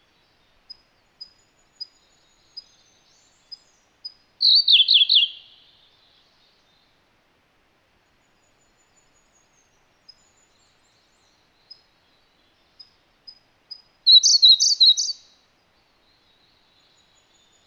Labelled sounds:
Siberian Blue Robin (Larvivora cyane)
- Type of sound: song